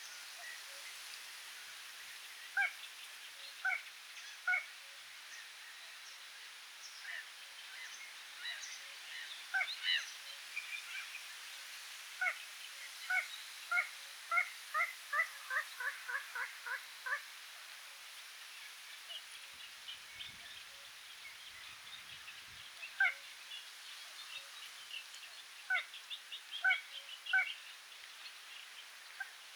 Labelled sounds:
Little Crake (Zapornia parva)
- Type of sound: song
- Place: Gmina Śmigiel (near Zgliniec), Kościan County, Greater Poland Voivodeship, Poland
- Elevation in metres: 70
- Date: 2022-05-28 20:00